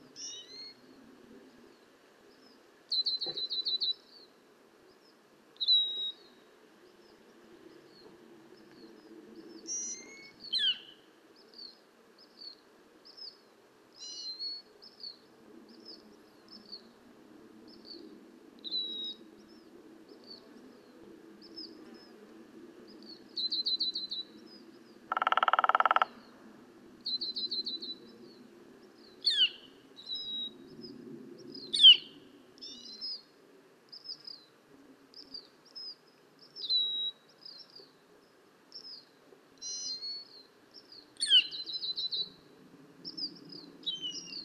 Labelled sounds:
Nuttall's Woodpecker (Dryobates nuttallii)